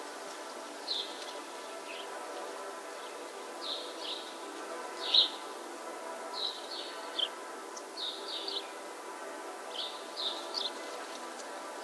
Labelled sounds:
House Sparrow (Passer domesticus)